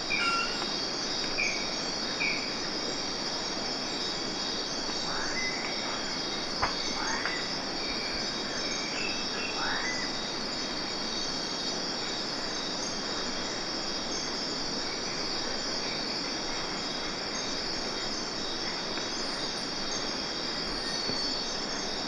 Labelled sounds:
Fearful Owl (Asio solomonensis)